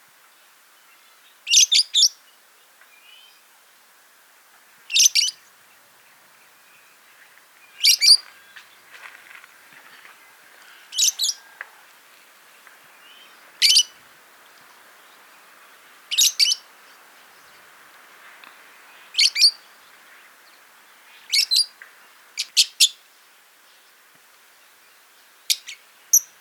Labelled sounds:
Fischer's Lovebird (Agapornis fischeri)
- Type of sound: call